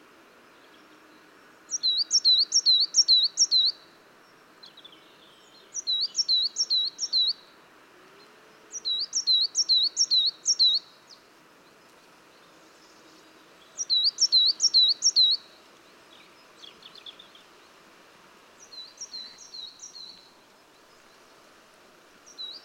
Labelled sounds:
Coal Tit (Periparus ater)
- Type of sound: song